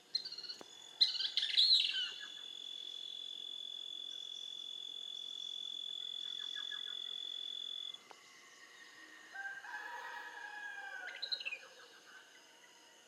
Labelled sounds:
Elf Owl (Micrathene whitneyi)
- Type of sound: call